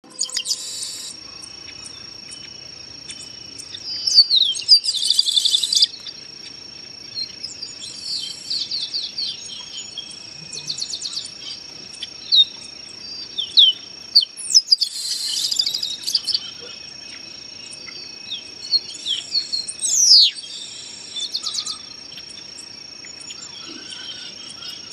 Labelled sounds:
Chestnut-capped Blackbird (Chrysomus ruficapillus)
- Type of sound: song
- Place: Santa Rita do Novo Destino, Goiás, Chácara Jayrson, Brazil
- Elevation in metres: 500
- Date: 2018-09-23 7:00